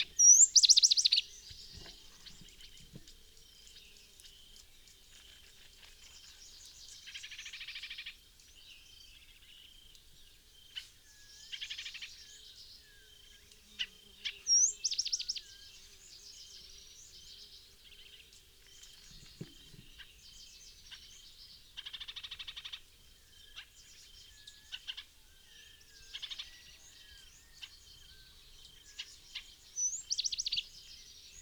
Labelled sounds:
Oaxaca Sparrow (Aimophila notosticta)
- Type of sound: song
- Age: adult
- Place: San Augustin Etla, camino al bosque, Mexico
- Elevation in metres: 1900
- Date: 2020-08-18 07:30